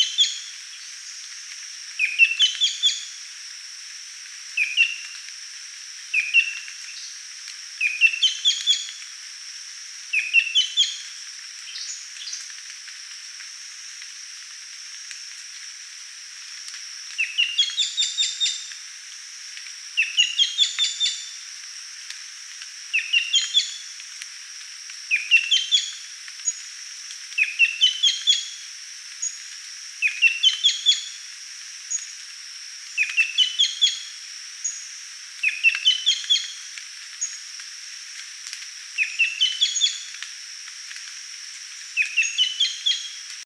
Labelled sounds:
Winchell's Kingfisher (Todiramphus winchelli)
- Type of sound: song